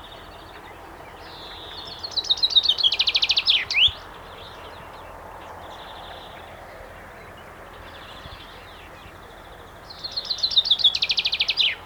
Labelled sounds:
Common Chaffinch (Fringilla coelebs)
- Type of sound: song